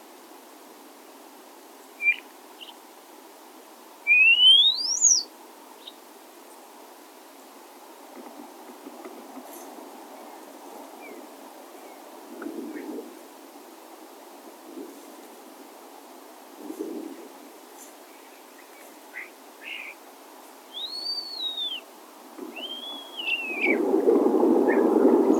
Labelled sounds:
Common Starling (Sturnus vulgaris)